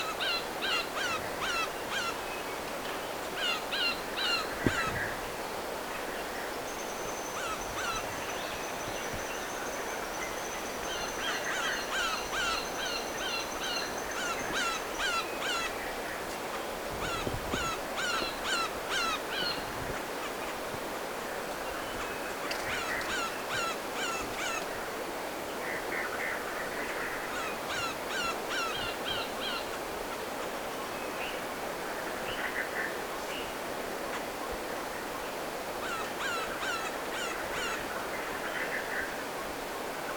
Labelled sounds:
Shelley's Greenbul (Arizelocichla masukuensis)
- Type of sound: call
- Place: Suni camp, Chita Forest, southern Udzungwa Scarp, Tanzania
- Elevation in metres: 1409
- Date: 2019-07-08 12:02